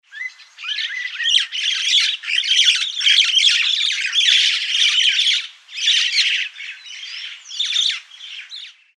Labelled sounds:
Crested Myna (Acridotheres cristatellus)
- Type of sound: song
- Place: Mar de Cobo, Mar Chiquita, Buenos Aires, Argentina
- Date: 2007-01-28